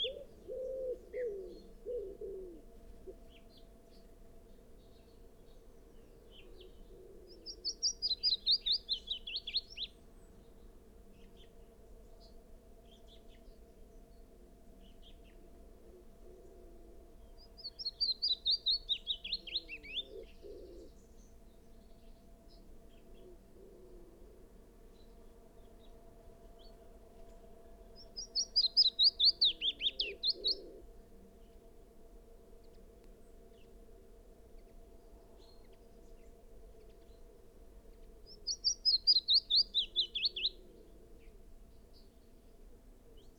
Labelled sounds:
Willow Warbler (Phylloscopus trochilus)
- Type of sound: song